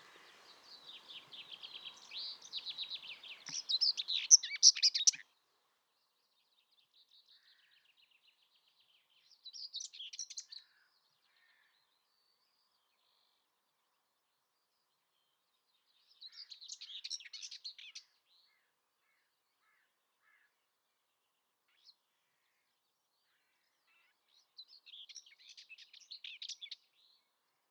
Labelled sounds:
Common Whitethroat (Curruca communis)
- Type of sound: song